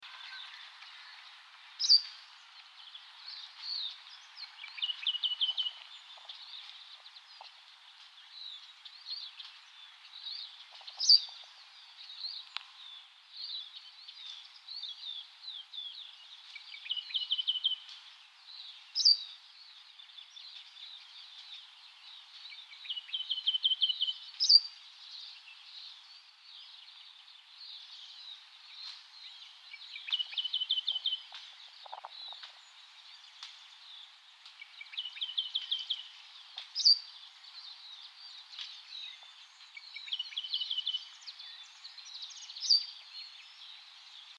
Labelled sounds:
Cape Wagtail (Motacilla capensis)
- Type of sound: call
- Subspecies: wellsi
- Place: Kapenguria Road, Lower Kabete, Nairobi, Kenya
- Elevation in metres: 1800
- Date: 2020-03-12 12:30